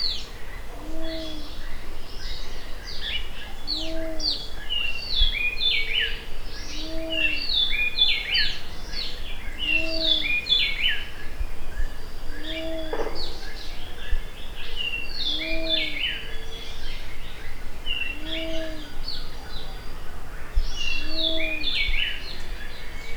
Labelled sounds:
Grey-headed Dove (Leptotila plumbeiceps)
- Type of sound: song